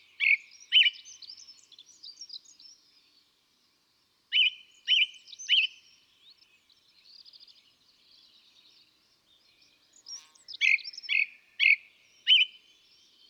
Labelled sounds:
Ring Ouzel (Turdus torquatus)
- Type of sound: song